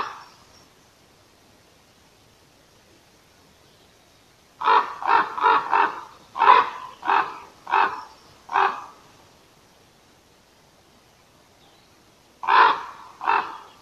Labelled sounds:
Northern Raven (Corvus corax)
- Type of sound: call